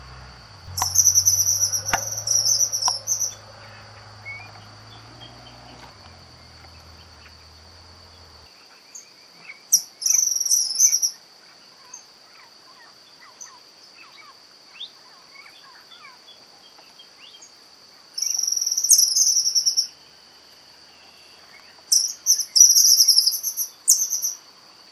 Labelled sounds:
Tropical Kingbird (Tyrannus melancholicus)
- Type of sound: song
- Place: Campestre de Goiás, Campestre de Goiás, Goiás, Brazil
- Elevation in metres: 650
- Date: 2021-09-15 6:35